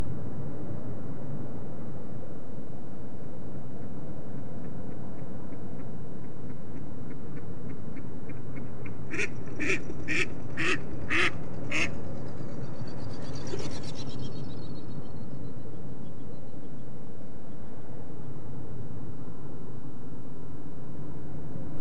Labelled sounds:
Mallard (Anas platyrhynchos)
- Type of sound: nocturnal flight call
- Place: Tacumshane, Wexford, County Wexford, Ireland
- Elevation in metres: 0
- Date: 2022-01-12 00:00